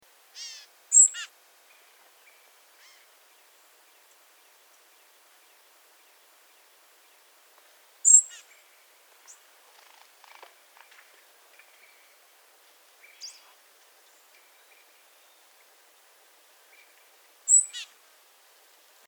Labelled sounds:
Little Inca Finch (Incaspiza watkinsi)
- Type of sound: call
- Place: Bagua Chica, Amazonas, Peru
- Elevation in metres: 530
- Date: 2010-01-05 07:20
- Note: Different individual than XC 42313